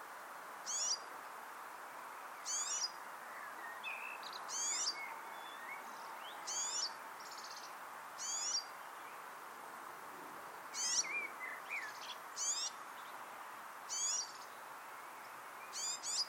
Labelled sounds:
European Serin (Serinus serinus)
- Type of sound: call